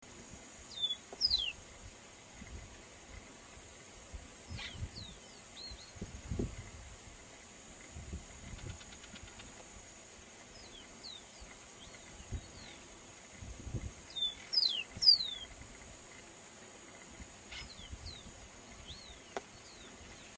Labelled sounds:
Marsh Seedeater (Sporophila palustris)
- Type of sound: song
- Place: Ruta 14, cerca de Lascano, Rocha, Uruguay
- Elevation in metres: 00
- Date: 2008-02-10 15:14